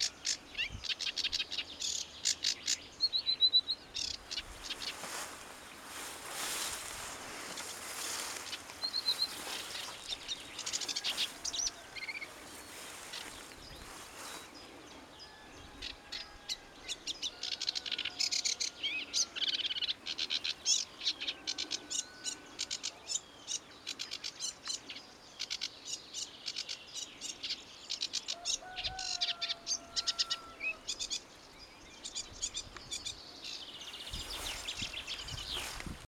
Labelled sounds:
Sedge Warbler (Acrocephalus schoenobaenus)
- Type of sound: song